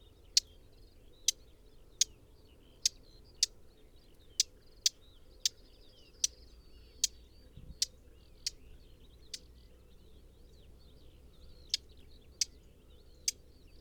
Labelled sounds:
Lesser Whitethroat (Curruca curruca)
- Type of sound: call